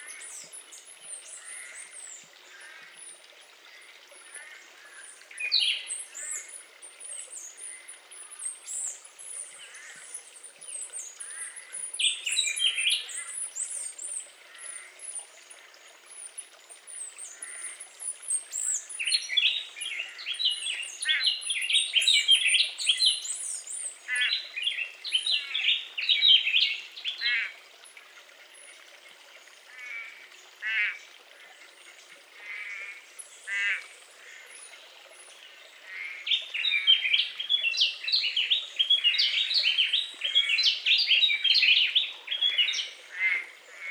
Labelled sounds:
Grey-breasted Wood Wren (Henicorhina leucophrys)
- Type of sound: song